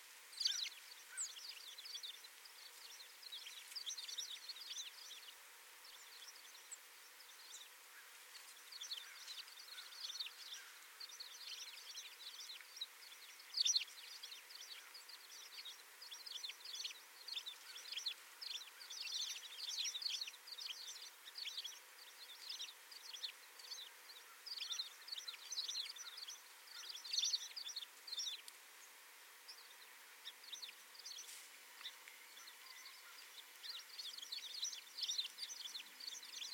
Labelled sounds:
American Tree Sparrow (Spizelloides arborea)